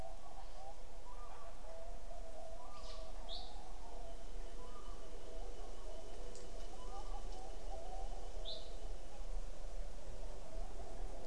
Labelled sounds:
Banded Honeyeater (Cissomela pectoralis)
- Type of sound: call
- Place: Mardugal, Kakadu, West Arnhem Shire, Northern Territory, Australia
- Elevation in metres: 20
- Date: 2018-05-13 6:50
- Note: calls twice at 0:03 and 0:08